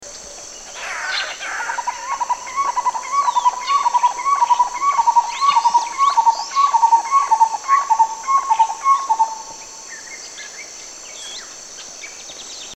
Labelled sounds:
Black-collared Barbet (Lybius torquatus)
- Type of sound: song
- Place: Dzalamyama - s of lodge nr dambo, Central Region, Malawi
- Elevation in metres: 1200
- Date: 2015-12-14 08:52